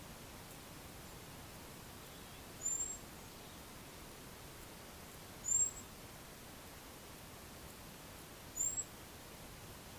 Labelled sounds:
European Robin (Erithacus rubecula)
- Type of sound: alarm call, call
- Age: adult
- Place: Great Britain (near Warminster), Wiltshire, England, United Kingdom
- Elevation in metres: 110
- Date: 2021-03-02 06:00